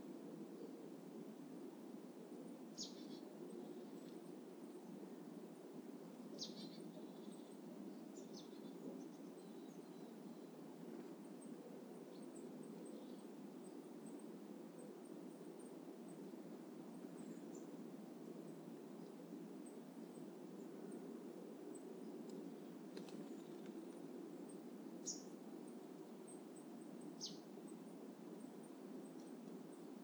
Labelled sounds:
Marsh Tit (Poecile palustris)
- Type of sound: call